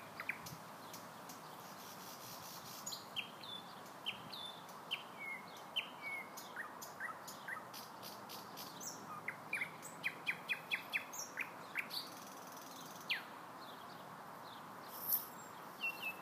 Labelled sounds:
Thrush Nightingale (Luscinia luscinia)
- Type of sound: song